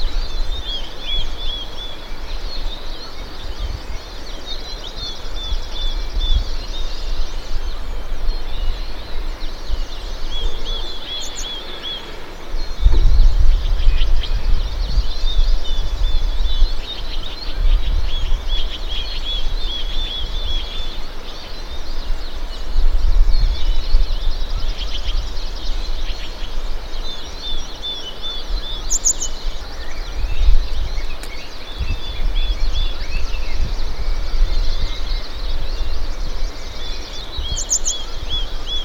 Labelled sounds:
Grey Wagtail (Motacilla cinerea)
- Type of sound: song? (male)